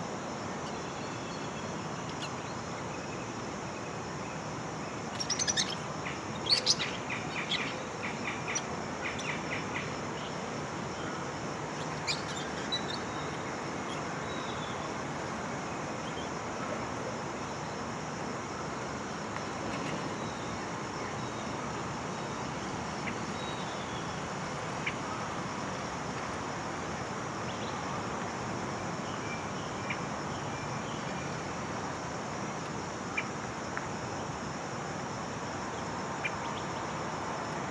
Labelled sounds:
Rosy-faced Lovebird (Agapornis roseicollis)
- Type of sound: call